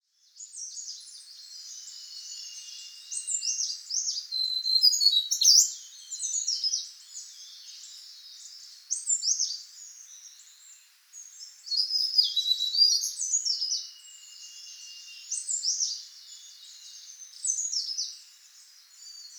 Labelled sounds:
Himalayan Shortwing (Brachypteryx cruralis)
- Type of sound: song
- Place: Doi Inthanon National Park, Summit, Thailand
- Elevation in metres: 2500
- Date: 2022-04-11 10:30